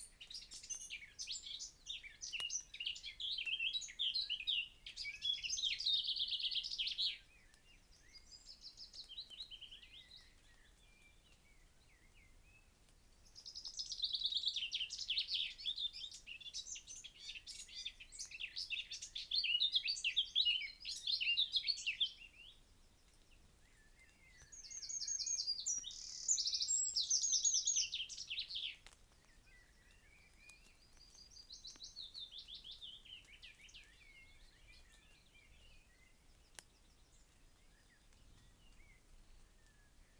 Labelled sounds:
Eurasian Blackcap (Sylvia atricapilla)
- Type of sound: song